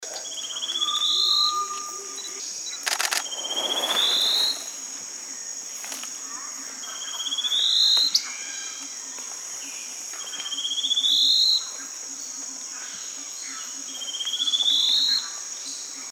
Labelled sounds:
Yellow-breasted Boatbill (Machaerirhynchus flaviventer)
- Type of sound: song
- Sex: male
- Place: near Malagufuk, Klasow Valley, Sorong, Papua Barat, Indonesia
- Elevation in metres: 100
- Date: 2018-11-16 08:26